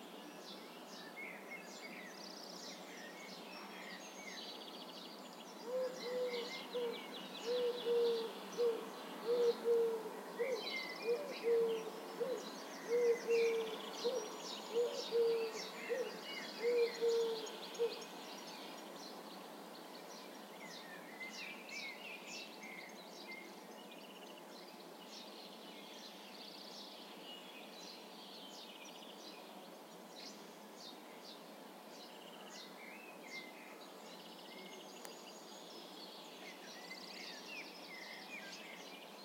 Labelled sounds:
Eurasian Collared Dove (Streptopelia decaocto)